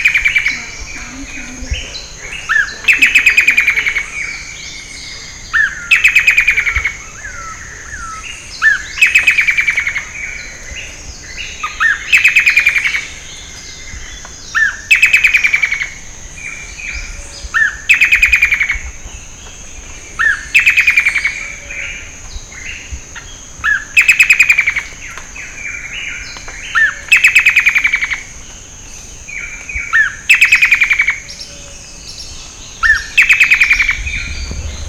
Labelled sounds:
Blackish Antbird (Cercomacroides nigrescens)
- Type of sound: song